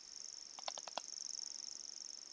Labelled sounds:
Short-eared Owl (Asio flammeus)
- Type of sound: wing-clapping
- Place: Lawki Swamp, Biebrza NP, Gm. Trzcianne, moniecki, podlaskie, Poland
- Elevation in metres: 100
- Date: 2020-06-21 23:07